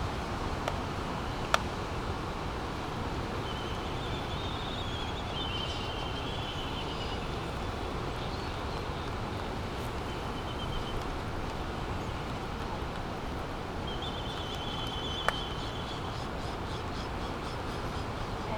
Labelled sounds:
Laysan Albatross (Phoebastria immutabilis)
- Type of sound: display